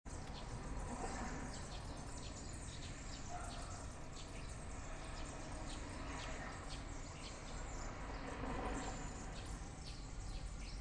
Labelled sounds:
Black-throated Bushtit (Aegithalos concinnus)
- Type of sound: call
- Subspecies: talifuensis
- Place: central Dujiangyan, Sichuan, China
- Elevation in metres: 700
- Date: 2016-06-05 07:30
- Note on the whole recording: Flock of c. 30 birds working their way through sparse line of trees alongside busy street